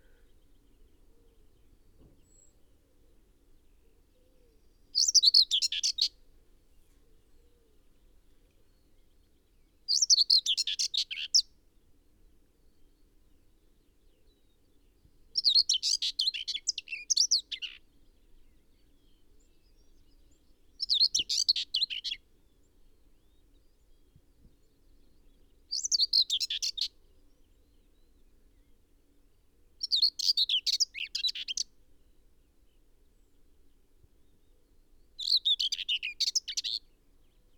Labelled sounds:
Common Whitethroat (Curruca communis)
- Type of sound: song